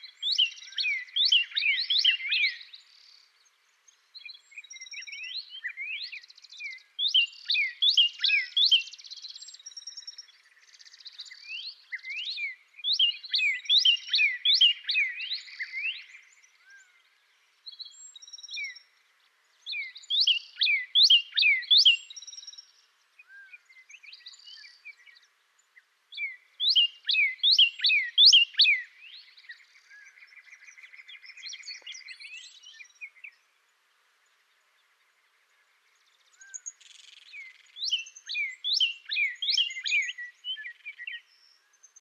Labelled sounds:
Pyrrhuloxia (Cardinalis sinuatus)
- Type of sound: song